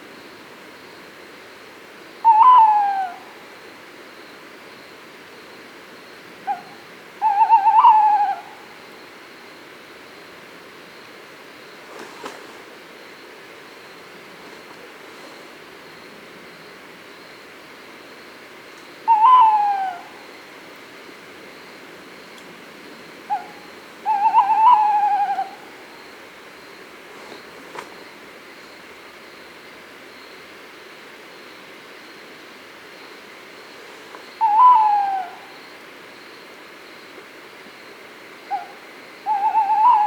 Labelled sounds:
Tawny Owl (Strix aluco)
- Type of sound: call